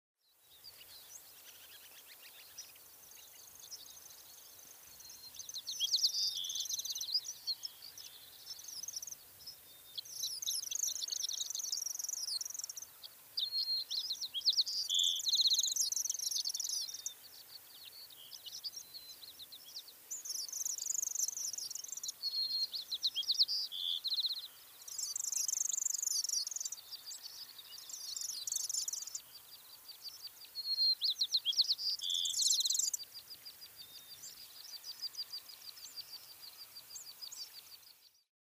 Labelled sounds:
White-crowned Sparrow (Zonotrichia leucophrys)
- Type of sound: call, song, twittering
- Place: Beartooth Pass area, Carbon County, Montana, United States
- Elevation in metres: 3100
- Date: 2015-05-31 09:14
- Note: an adult perched on a sign and twittered while fluttering its wings, my view was blocked from any nearby birds so I'm not sure of its purpose unseen singing in background alpine tundra